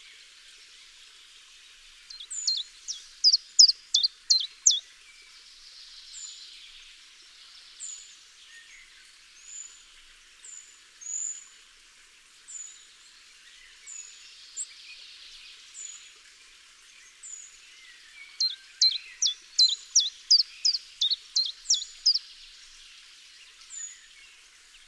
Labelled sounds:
Common Chiffchaff (Phylloscopus collybita)
- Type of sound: song